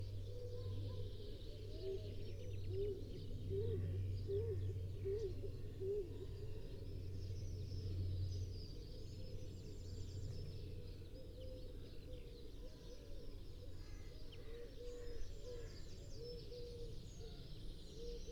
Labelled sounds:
Stock Dove (Columba oenas)
- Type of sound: call
- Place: Ryedale District (near Helperthorpe), North Yorkshire, England, United Kingdom
- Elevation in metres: 70
- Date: 2017-03-18 05:01